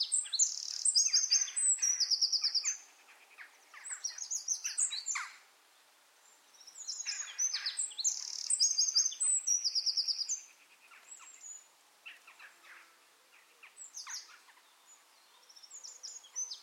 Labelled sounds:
Eurasian Wren (Troglodytes troglodytes)
- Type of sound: song